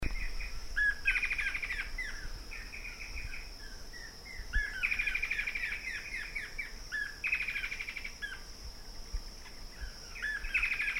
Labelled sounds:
Blackish Antbird (Cercomacroides nigrescens)
- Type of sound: song
- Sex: female, male
- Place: Corumbiara State Park, Pimenteiras do Oeste, State of Rondônia, Brazil
- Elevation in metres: 160
- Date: 2018-09-14 07:30
- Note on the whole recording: A pair reacting strongly to play-back. In varzea forest, associated to bamboo